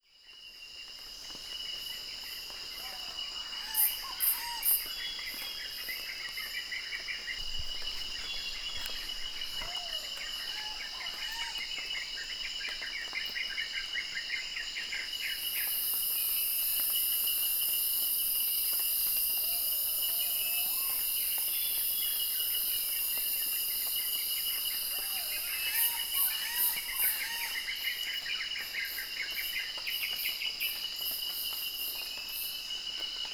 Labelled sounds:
White-crested Hornbill (Horizocerus albocristatus)
- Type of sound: song
- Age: adult
- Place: Ouesso, Sangha, Congo (Brazzaville)
- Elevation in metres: 500
- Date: 2019-11-12 15:45
- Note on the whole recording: bird seen, background noice of greenbul spec and rain